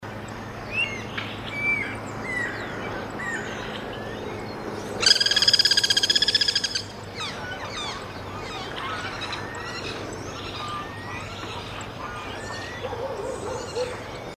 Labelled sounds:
Guira Cuckoo (Guira guira)
- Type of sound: song
- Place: Vargem Grande - Teresópolis - RJ, Brazil
- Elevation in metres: 900
- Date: 2007-11-16 08:00